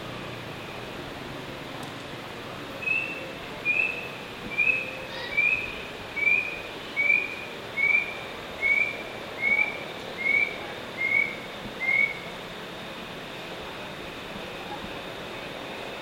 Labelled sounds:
Rusty-breasted Cuckoo (Cacomantis sepulcralis)
- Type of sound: song
- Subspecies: sepulcralis
- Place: Gede Pangrango National Park, West Java Province, Java, Indonesia
- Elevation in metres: 1700
- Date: 2015-05-23 18:00